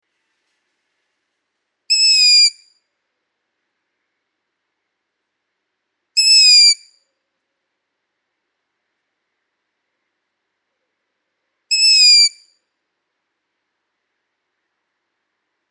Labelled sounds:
Long-eared Owl (Asio otus)
- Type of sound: begging call
- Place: Gentbrugse Meersen (south), Destelbergen, Oost-Vlaanderen, Belgium
- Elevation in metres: 0
- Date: 2019-06-15